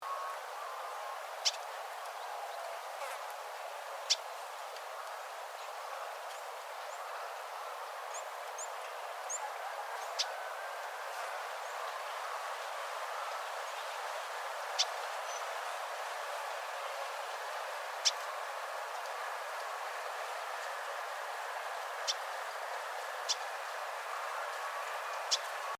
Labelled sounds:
Red-billed Firefinch (Lagonosticta senegala)
- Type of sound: contact
- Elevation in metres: 1630
- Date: 2008-05-27 12:35
- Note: urban/suburban